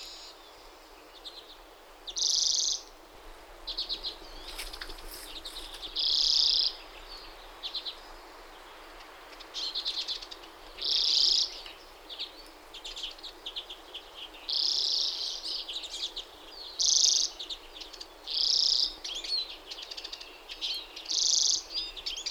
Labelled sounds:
Common Redpoll (Acanthis flammea)
- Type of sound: call